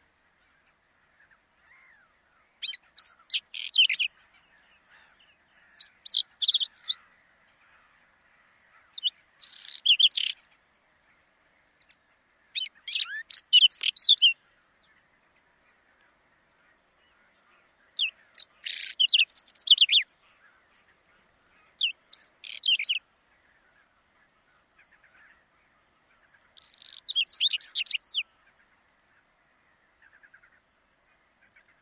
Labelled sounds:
Whinchat (Saxicola rubetra)